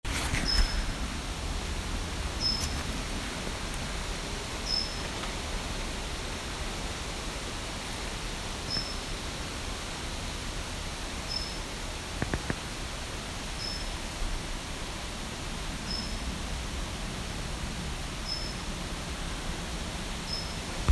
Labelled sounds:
Short-toed Treecreeper (Certhia brachydactyla)
- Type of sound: call
- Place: Savigny-lès-Beaune, Côte-d'Or, Bourgogne Franche-Comté, France
- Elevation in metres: 260
- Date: 2017-07-26 10:00
- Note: Recorded deep in pine forest. Damp and dark. I thought it was probably a Tit but I listened to all the central France Tits and none are even close. I also looked at Blackcap and thought Scops Owl for example but obviously the frequency is way to high at 5.2KHz. Any help would be appreciated. Gary